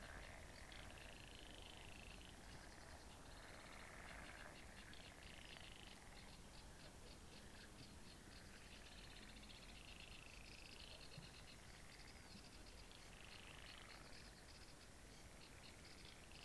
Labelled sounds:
Baillon's Crake (Zapornia pusilla)
- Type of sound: song
- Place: Arrondissement d'Abbeville (near Port-le-Grand), Somme, Hauts-de-France, France
- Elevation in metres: 0
- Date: 2021-07-01 03:27